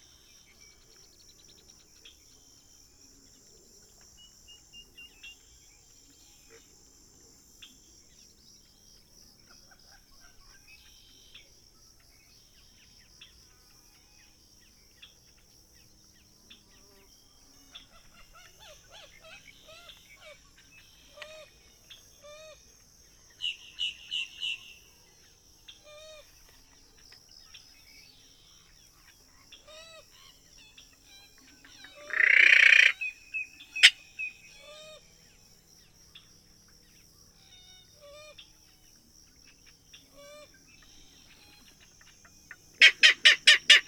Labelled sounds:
King Rail (Rallus elegans)
- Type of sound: call